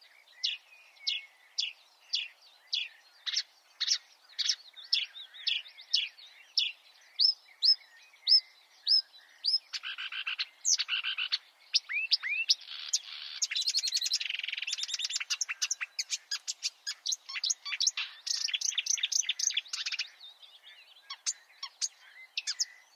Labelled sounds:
Marsh Warbler (Acrocephalus palustris)
- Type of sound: song